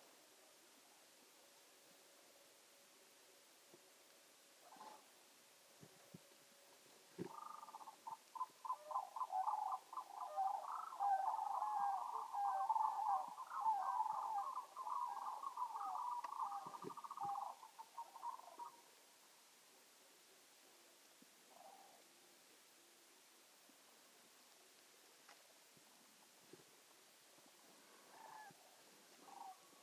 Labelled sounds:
Sandhill Crane (Antigone canadensis)
- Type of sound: call